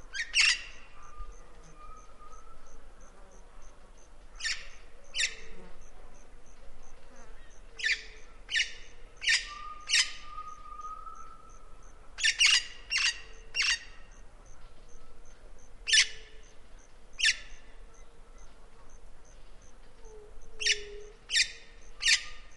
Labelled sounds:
Scaly-headed Parrot (Pionus maximiliani)
- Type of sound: call